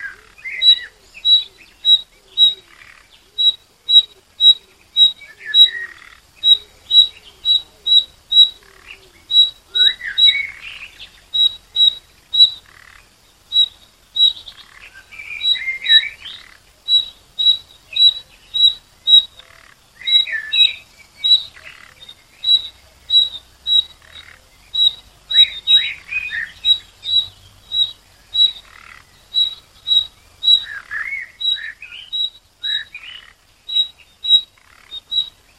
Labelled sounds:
Common Nightingale (Luscinia megarhynchos)
- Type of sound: call